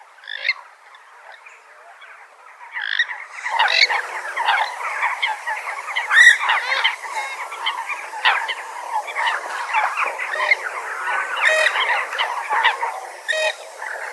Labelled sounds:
Western Swamphen (Porphyrio porphyrio)
- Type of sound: call, various types of calls
- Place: Vauvert, Gard, Occitanie, France
- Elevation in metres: 0
- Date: 2017-02-25 20:00